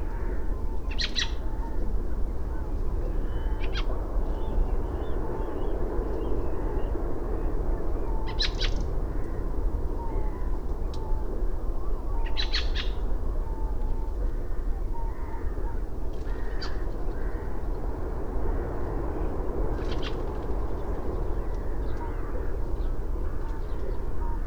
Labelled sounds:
Fieldfare (Turdus pilaris)
- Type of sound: call